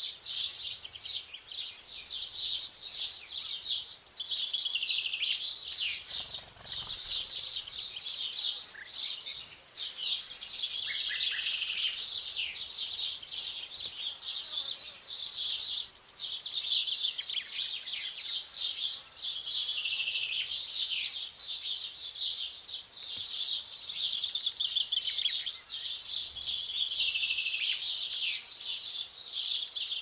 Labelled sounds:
House Sparrow (Passer domesticus)